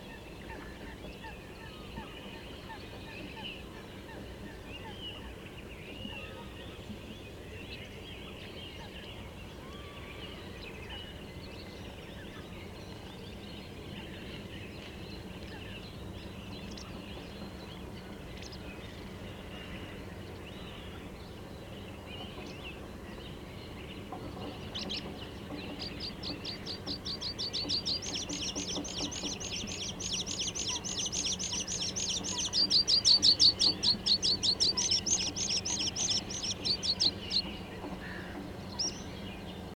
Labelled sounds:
Water Pipit (Anthus spinoletta)
- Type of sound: song